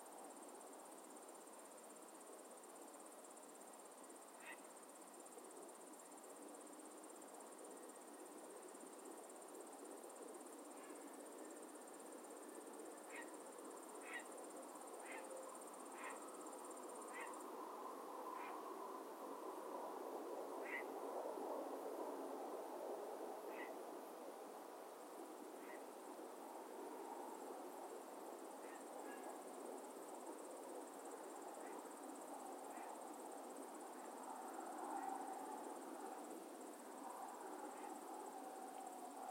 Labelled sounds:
Grey Heron (Ardea cinerea)
- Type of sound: call